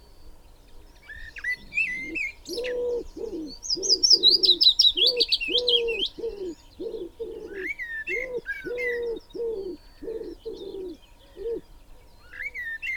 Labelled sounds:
Willow Warbler (Phylloscopus trochilus)
- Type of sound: song